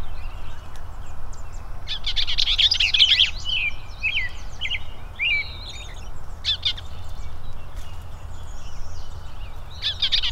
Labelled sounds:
Bell's Vireo (Vireo bellii)
- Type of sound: song